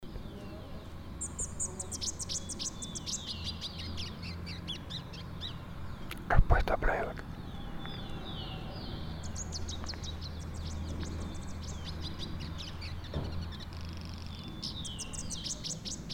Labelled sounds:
Bright-rumped Yellow Finch (Sicalis uropigyalis)
- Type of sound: song
- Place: Abra Pampa, Jujuy, Argentina
- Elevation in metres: 3500
- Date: 2012-02-13 06:00